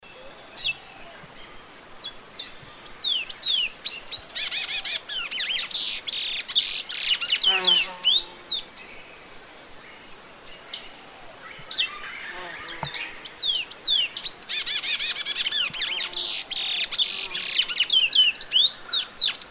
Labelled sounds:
Thick-billed Seed Finch (Sporophila funerea)
- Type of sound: song
- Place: Tundo trail, Bahía Solano, Colombia
- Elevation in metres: 40
- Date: 2014-03-08